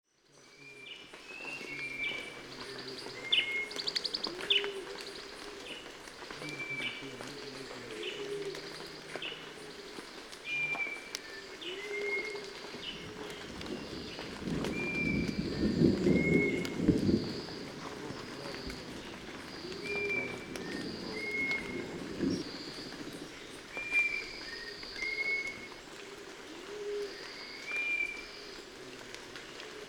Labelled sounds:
Chestnut-breasted Cuckoo (Cacomantis castaneiventris)
- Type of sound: song
- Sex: male
- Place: Arfak Mountains, Vogelkop, Papua, Indonesia
- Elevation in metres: 1400
- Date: 2014-12-24 17:25
- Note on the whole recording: Mountain Mouse Warbler in beginning and the White-bibbed friut-dove is subspice bellus